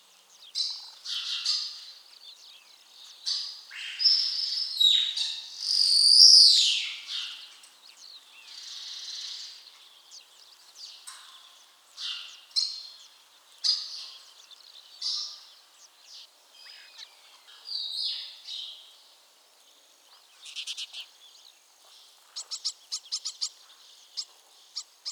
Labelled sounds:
Spotless Starling (Sturnus unicolor)
- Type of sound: call, song
- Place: Aljarafe (near Isla Mayor), Sevilla, Andalucía, Spain
- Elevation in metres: 0
- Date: 2018-05-07 09:00